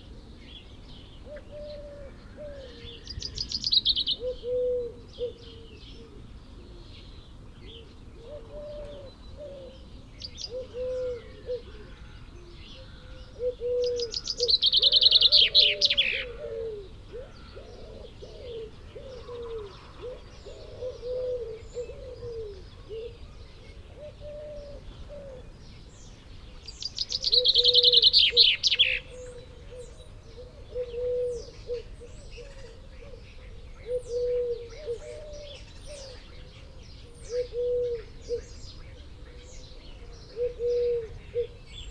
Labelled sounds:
Common Chaffinch (Fringilla coelebs)
- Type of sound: song